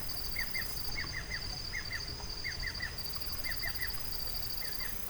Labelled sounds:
Rufous-margined Antwren (Herpsilochmus rufimarginatus)
- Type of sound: call
- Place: Santa Isabel, São Gonçalo, Rio de Janeiro, Brazil
- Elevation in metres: 100
- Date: 2020-03-06 09:15